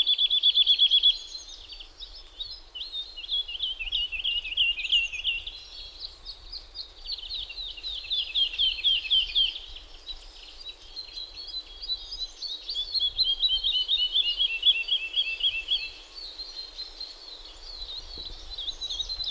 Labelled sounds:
Woodlark (Lullula arborea)
- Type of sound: song